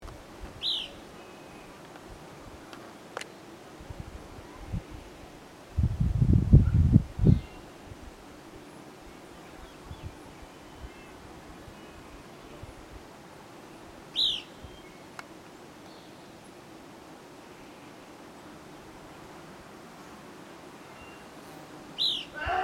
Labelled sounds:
Mountain Elaenia (Elaenia frantzii)
- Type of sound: song
- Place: Ocotepeque, El Salvador
- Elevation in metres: 2400
- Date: 2015-03-21 12:30